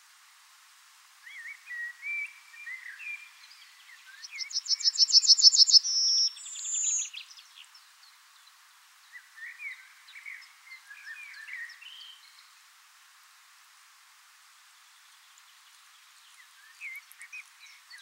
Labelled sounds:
Yellowhammer (Emberiza citrinella)
- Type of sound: song